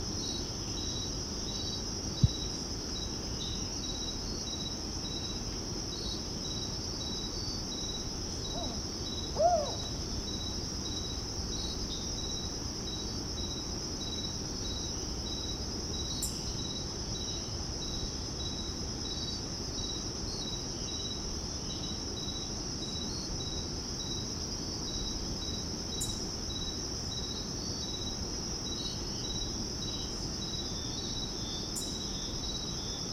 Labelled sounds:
Black-and-white Owl (Strix nigrolineata)
- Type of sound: song